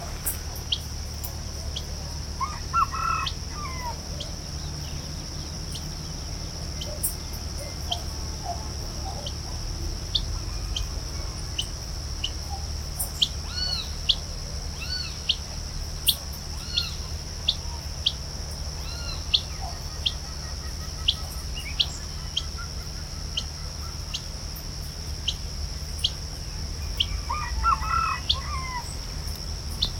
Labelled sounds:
Least Flycatcher (Empidonax minimus)
- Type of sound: call
- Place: Chavarillo, Veracruz, Mexico
- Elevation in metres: 900
- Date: 2021-10-14 08:30
- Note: Bird calling moving through bushes